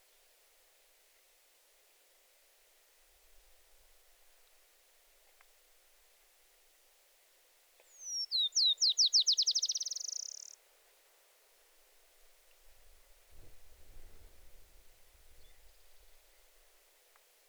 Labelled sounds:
Black-chinned Sparrow (Spizella atrogularis)
- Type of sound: song